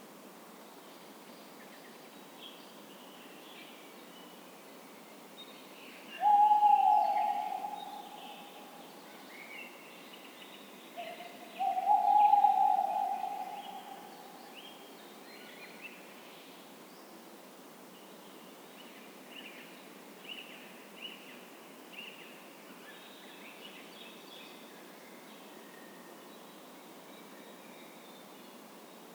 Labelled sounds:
Tawny Owl (Strix aluco)
- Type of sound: song